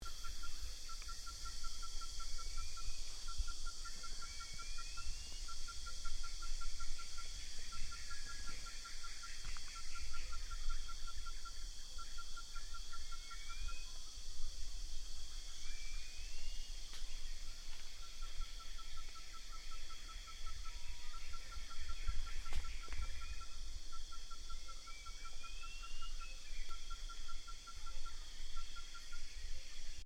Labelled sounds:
Yellow-throated Tinkerbird (Pogoniulus subsulphureus)
- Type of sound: song
- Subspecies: flavimentum
- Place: Site S8, Wele-Nzas, Equatorial Guinea
- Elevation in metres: 550
- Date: 2014-12-17 09:30
- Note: Singing in mature secondary forest near abandoned farmland